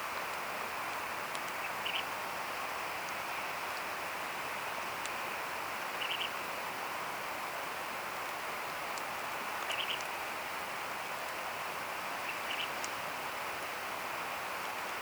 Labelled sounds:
Kentish Plover (Charadrius alexandrinus)
- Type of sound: song